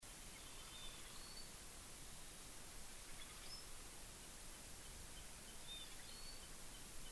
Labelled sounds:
Rusty Blackbird (Euphagus carolinus)
- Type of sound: song
- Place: McLelland Lake, Canada
- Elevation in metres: 300
- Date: 2012-05-12 06:00
- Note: This is a clip from a 10 minute ARU track